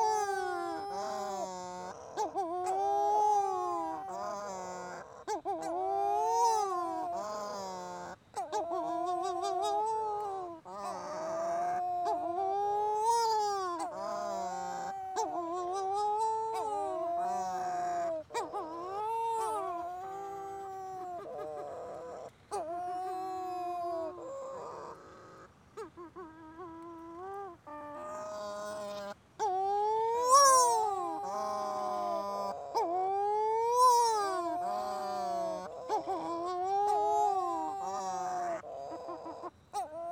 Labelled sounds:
Wedge-tailed Shearwater (Ardenna pacifica)
- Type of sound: call